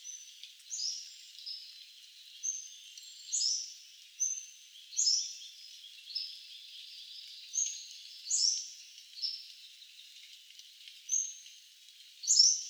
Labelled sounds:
Pacific-slope Flycatcher (Empidonax difficilis)